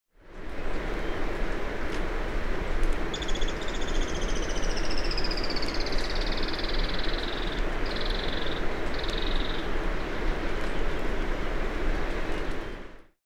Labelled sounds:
Ash-colored Tapaculo (Myornis senilis)
- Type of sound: song
- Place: Bosque Paja Blanca, Chota, Cajamarca, Peru
- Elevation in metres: 2900
- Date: 2008-08-06 00:00